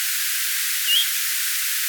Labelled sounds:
Veery (Catharus fuscescens)
- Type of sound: nocturnal flight call
- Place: Rahway, Union County, New Jersey, United States
- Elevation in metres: 10
- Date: 2021-05-06 20:30
- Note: NFC Suburb Recording extended 5 hours